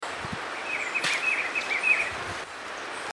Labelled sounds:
Rufous-browed Peppershrike (Cyclarhis gujanensis)
- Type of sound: song
- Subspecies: ochrocephala
- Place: Araponga, Minas Gerais, Brazil
- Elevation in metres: 950
- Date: 2012-03-02 12:30